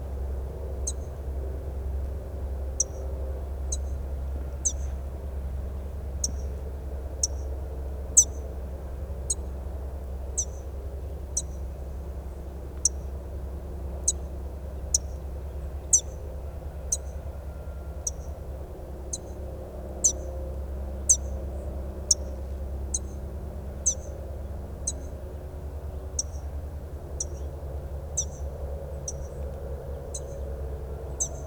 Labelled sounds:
Striped Sparrow (Oriturus superciliosus)
- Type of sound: call
- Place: Parque las maravillas, Topilejo, Mexico
- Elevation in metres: 2900
- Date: 2021-01-23 07:00
- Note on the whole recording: Mic parabólico MA1Len 13" en Tascam DR 40x